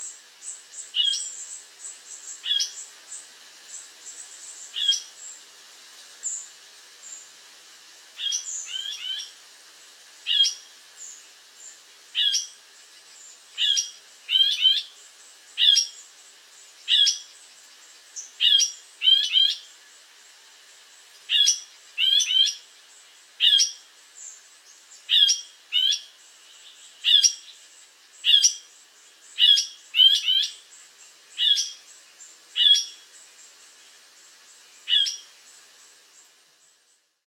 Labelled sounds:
Buff-vented Bulbul (Iole crypta)
- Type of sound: call, subsong
- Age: adult
- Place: Gunung Kijang trail, Bintan Regency, Riau Islands, Indonesia
- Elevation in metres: 30
- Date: 2024-04-07 08:30